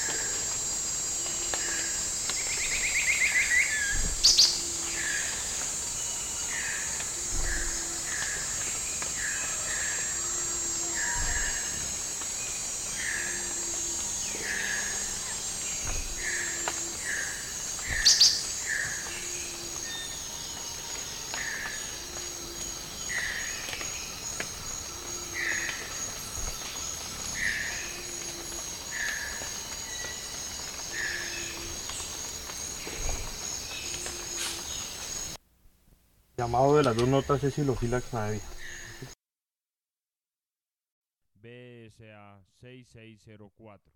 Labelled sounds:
Spot-backed Antbird (Hylophylax naevius)